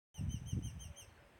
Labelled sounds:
Little Sparrowhawk (Accipiter minullus)
- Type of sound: call
- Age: juvenile
- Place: Oliver's camp, Tarangire NP, Tanzania
- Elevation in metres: 1100
- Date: 2020-02-20 14:54